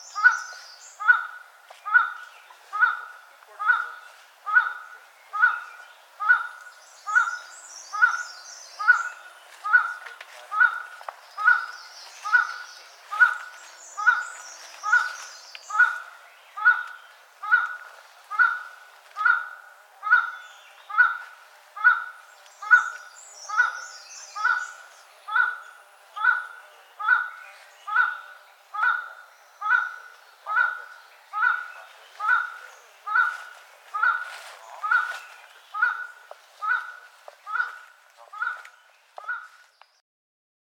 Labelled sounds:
Highland Tinamou (Nothocercus bonapartei)
- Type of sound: song